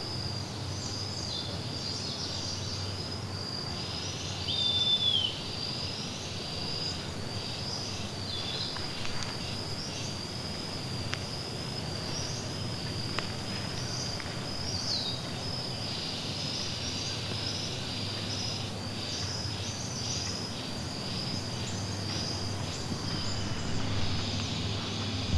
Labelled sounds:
Venezuelan Tyrannulet (Zimmerius petersi)
- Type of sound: call